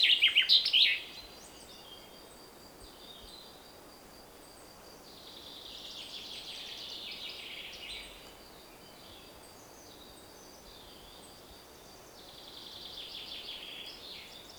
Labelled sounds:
Common Chaffinch (Fringilla coelebs)
- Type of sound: song